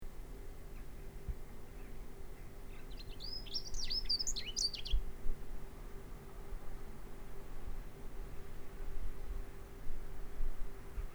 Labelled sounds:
Dunnock (Prunella modularis)
- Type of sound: song
- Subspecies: occidentalis
- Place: Great Britain (near Oakham), Rutland, England, United Kingdom
- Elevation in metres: 110
- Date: 2021-01-25 07:30
- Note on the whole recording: Two song phrases, the first shorter than the second (with long pause between the two), from bird at dawn on snowy morning